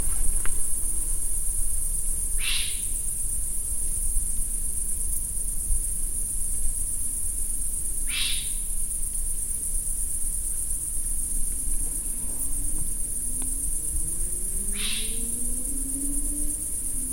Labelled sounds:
Eurasian Eagle-Owl (Bubo bubo)
- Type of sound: begging call
- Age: juvenile
- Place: Västervik, Kalmar län, Sweden
- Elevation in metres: 10
- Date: 2019-07-23 23:30